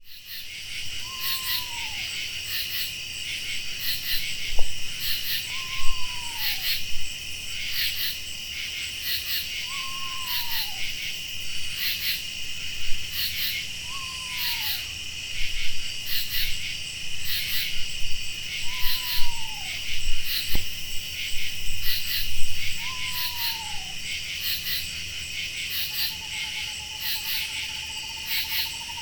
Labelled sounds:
Eastern Screech Owl (Megascops asio)
- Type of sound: call, song
- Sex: male
- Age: adult
- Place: mount orab, ohio, United States
- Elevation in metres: 300
- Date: 2021-08-19 23:30
- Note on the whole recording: Mature sycamore trees and other hardwoods line a running creek with agricultural fields surrounding. Noise training / reduction and minor amplification used on the audio. Calls lasted a brief few minutes